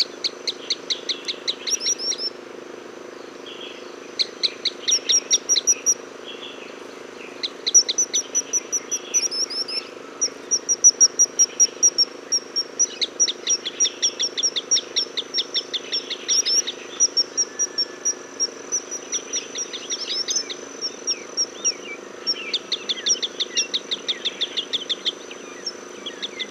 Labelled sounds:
Green Sandpiper (Tringa ochropus)
- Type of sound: call